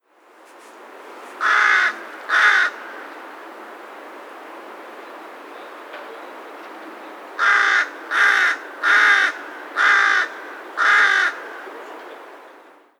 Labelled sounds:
Rook (Corvus frugilegus)
- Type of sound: call
- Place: Tychy Hetmańska (near Tychy), Tychy, śląskie, Poland
- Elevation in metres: 260
- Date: 2019-12-19 12:35
- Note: City park. Bird sitting on the tree. High pass filter 300 Hz 48 dB, ZOOM H1n